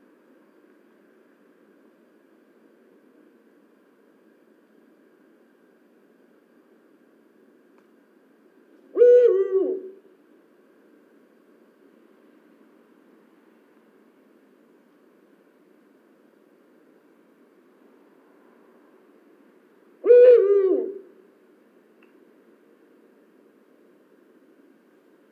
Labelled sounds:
Eurasian Eagle-Owl (Bubo bubo)
- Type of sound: song